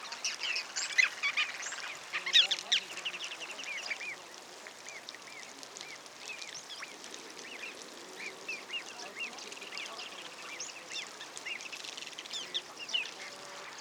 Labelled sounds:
Bar-tailed Godwit (Limosa lapponica)
- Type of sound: call
- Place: Île-de-Sein, Finistère, Bretagne, France
- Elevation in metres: 0
- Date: 2020-09-08 08:00